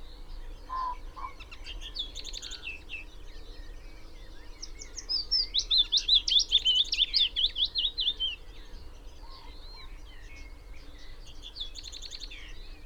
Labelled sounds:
Willow Warbler (Phylloscopus trochilus)
- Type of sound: song